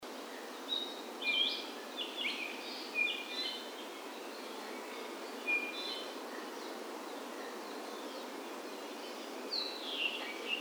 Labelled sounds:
Akiapolaau (Hemignathus wilsoni)
- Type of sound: call, song
- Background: Iiwi (Drepanis coccinea)
- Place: Pu'u O'o trail, E slope Mauna Kea, Hawai'i (Big Is), HA, United States
- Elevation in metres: 1750
- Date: 2008-03-24 14:00
- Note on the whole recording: Natural call (at start) and song (0:42, 1:06) from male in koa forest. Very similar to Purple Finch song (Carpodacus purpureus)